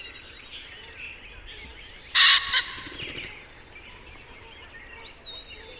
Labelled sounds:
Common Pheasant (Phasianus colchicus)
- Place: Vernon Marsh, Waukesha County, Wisconsin, United States
- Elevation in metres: 237
- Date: 2012-03-24 09:00